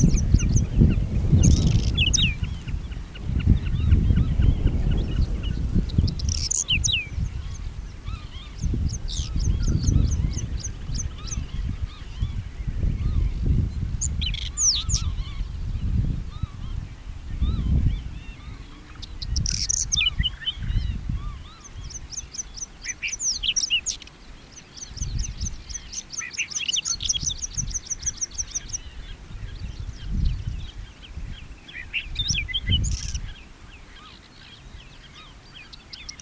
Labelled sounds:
Whinchat (Saxicola rubetra)
- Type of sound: song